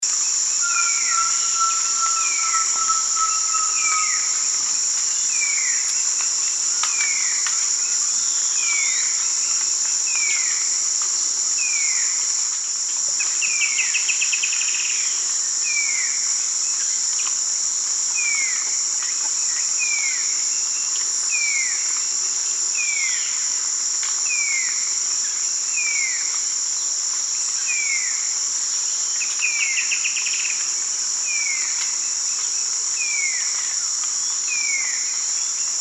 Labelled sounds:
Rusty-belted Tapaculo (Liosceles thoracicus)
- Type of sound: song
- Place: Parque Nacional da Amazônia, Brazil
- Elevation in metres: 90
- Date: 2000-09-05 08:30